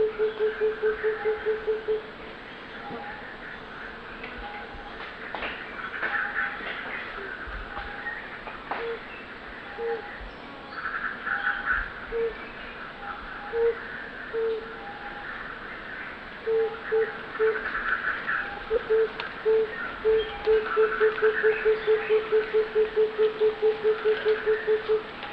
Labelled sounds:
Tambourine Dove (Turtur tympanistria)
- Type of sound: song